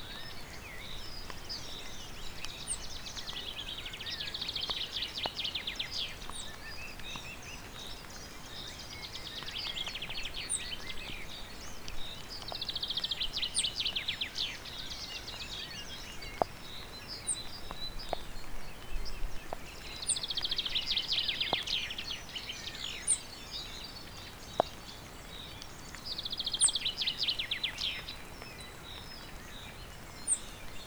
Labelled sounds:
Rock Bunting (Emberiza cia)
- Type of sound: call